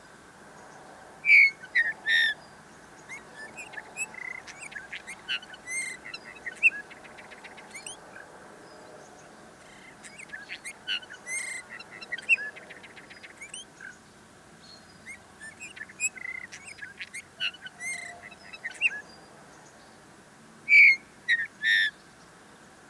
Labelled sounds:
Eurasian Bullfinch (Pyrrhula pyrrhula)
- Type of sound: song